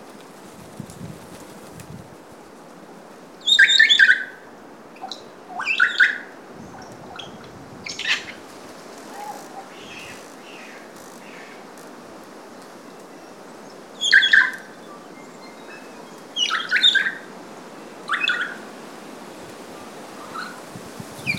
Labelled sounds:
New Zealand Kaka (Nestor meridionalis)